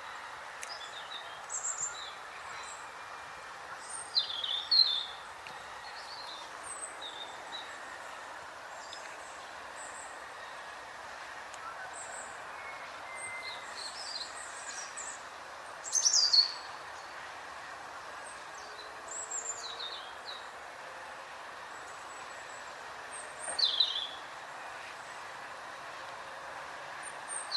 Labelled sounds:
European Robin (Erithacus rubecula)